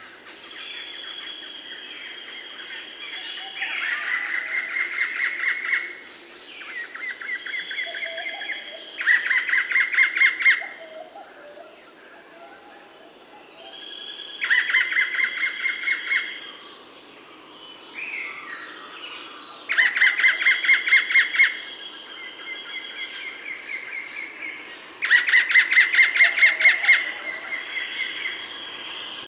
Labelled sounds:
Buff-breasted Paradise Kingfisher (Tanysiptera sylvia)
- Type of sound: call